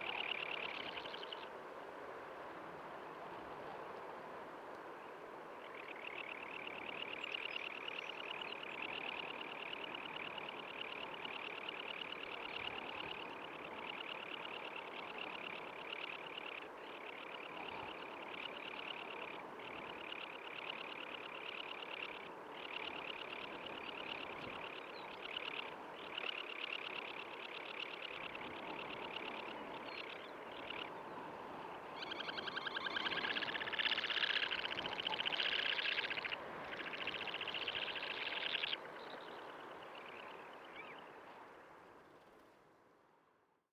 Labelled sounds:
Semipalmated Sandpiper (Calidris pusilla)
- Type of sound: song